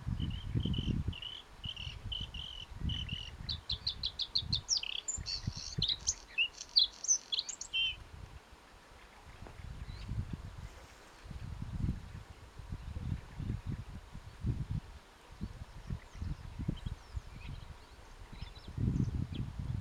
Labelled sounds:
Bluethroat (Luscinia svecica)
- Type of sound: song